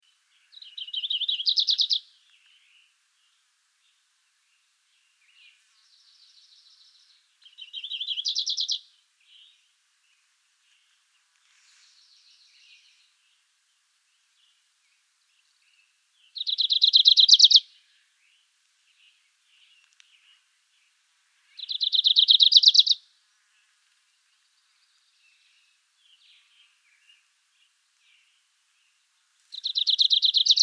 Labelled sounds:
Grace's Warbler (Setophaga graciae)
- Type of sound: song
- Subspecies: graciae
- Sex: male
- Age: adult
- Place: Strayhorse Campground area, Greenlee County, Arizona, United States
- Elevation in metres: 2300
- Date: 2019-05-31 10:04
- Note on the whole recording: singing while foraging half way up in a 20 m pine; date stamp/file name wrong about year